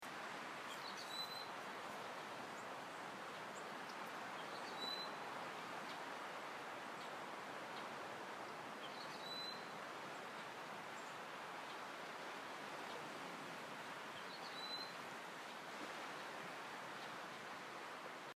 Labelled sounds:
Rusty Blackbird (Euphagus carolinus)
- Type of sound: song
- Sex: male
- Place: Thunder Cape Bird Observatory, Thunder Bay District, Ontario, Canada
- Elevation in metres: 180
- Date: 2015-09-25 11:00
- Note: Sitting on top of a pine tree about 70ft from me and about 35ft up in the tree